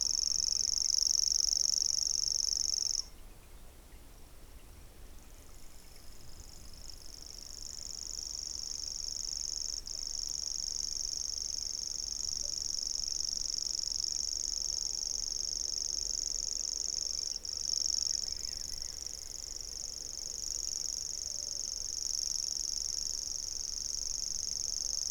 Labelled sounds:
Common Grasshopper Warbler (Locustella naevia)
- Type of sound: song